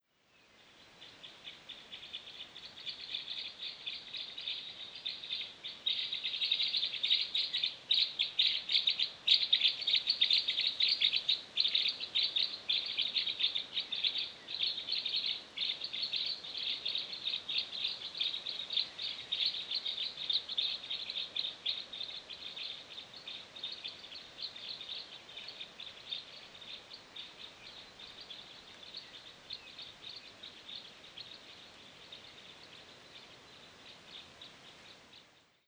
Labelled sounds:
Red Crossbill (Loxia curvirostra)
- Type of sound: flight call
- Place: Överrödå, Umeå, Västerbottens län, Sweden
- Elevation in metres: 280
- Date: 2021-06-10 06:00